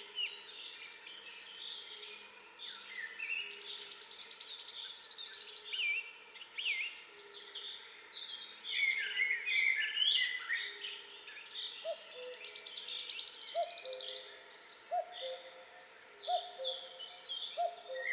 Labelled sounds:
Wood Warbler (Phylloscopus sibilatrix)
- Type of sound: song